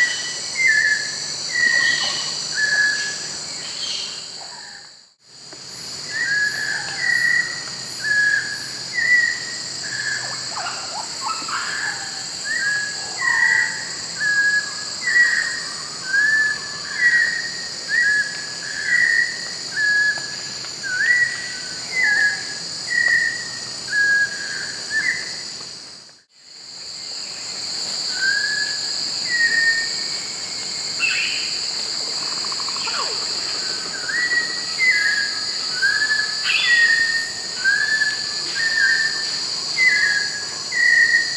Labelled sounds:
White-necked Thrush (Turdus albicollis)
- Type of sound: song